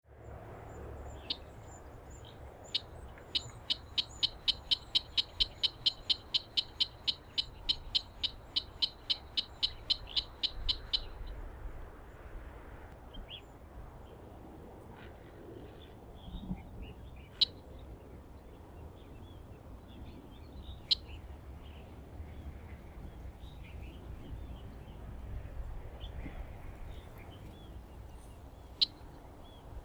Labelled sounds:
Lewin's Rail (Lewinia pectoralis)
- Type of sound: call
- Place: Kyeemagh, Rockdale City Council, New South Wales, Australia
- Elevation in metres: 0
- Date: 2016-07-14 17:00
- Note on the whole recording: Staccato 'kek' 'kek' calls. Two separate recordings of the same bird joined at around 25 seconds